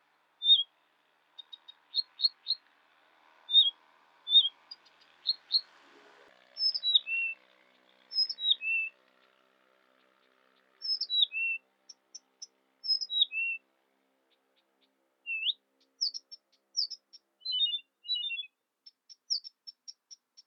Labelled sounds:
Blyth's Reed Warbler (Acrocephalus dumetorum)
- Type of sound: song